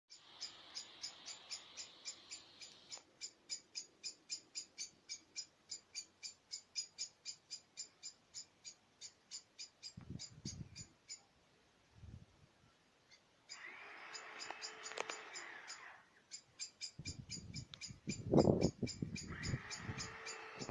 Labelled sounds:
Common Blackbird (Turdus merula)
- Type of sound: call
- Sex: female
- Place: Saint-Quay-Portrieux, Côtes-d'Armor, Bretagne, France
- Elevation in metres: 40
- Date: 2017-06-22 18:30
- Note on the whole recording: (Texte) bruitage et vent